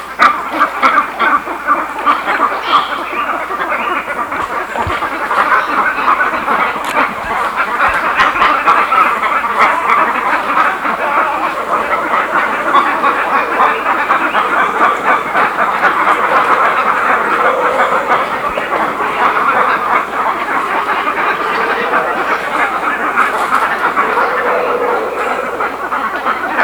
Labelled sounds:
Boat-billed Heron (Cochlearius cochlearius)
- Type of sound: call